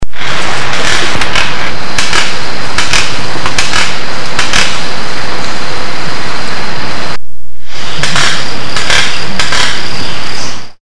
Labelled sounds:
Yellow-eared Toucanet (Selenidera spectabilis)
- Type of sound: unsure
- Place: trail to Pico Dama, Rio Platano Biosphere Reserve, Dept. of Gracias A, Honduras
- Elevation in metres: 400
- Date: 2008-01-15 8:00
- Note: Two different vocalizations (of same bird and same place) were placed together on this recording. Perhaps a warning call as a large forest raptor came flying by overhead and flushed the toucanets